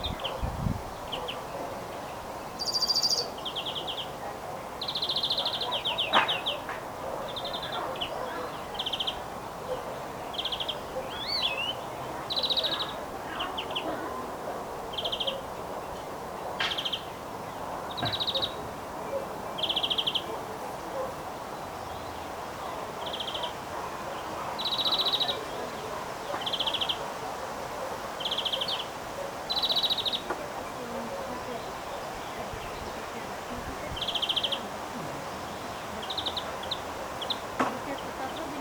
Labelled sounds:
European Greenfinch (Chloris chloris)
- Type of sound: song